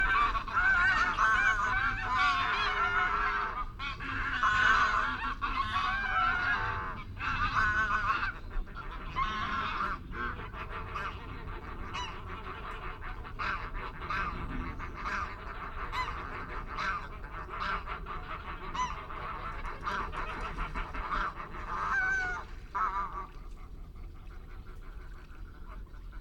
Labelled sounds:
Greylag Goose (Anser anser)
- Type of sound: call, flight call
- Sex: female, male
- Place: Dervaig, Argyll and Bute, United Kingdom
- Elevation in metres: 0
- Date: 2007-09-10 07:15
- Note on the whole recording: Greylag soundscape ... not filtered ... parabolic ... calls from a greylag flock ... flight calls as some of the flock take off ... background noise ... and sheep